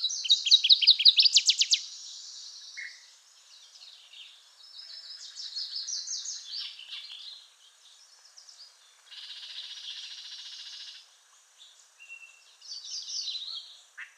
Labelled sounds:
Northern Waterthrush (Parkesia noveboracensis)